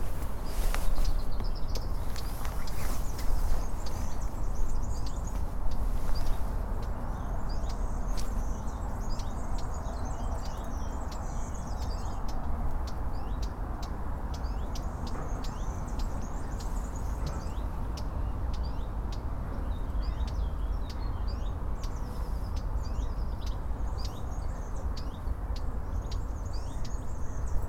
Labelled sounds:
European Serin (Serinus serinus)
- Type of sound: song
- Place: Warszawa, Jezioro Powsinkowskie, Poland
- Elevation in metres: 80
- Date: 2021-05-06 11:00